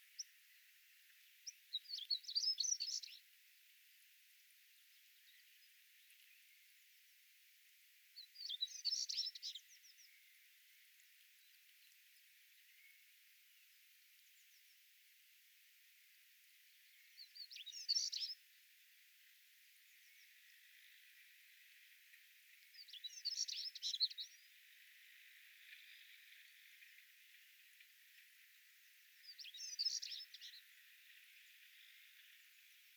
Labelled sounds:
European Stonechat (Saxicola rubicola)
- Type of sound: call, flight call, song
- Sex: male
- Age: adult
- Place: Leer (Ostfriesland) (near Uplengen), Niedersachsen, Germany
- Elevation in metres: 10
- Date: 2021-03-30 9:15
- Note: High pass filter 2khz, 13db reinforce and 7db noice reduction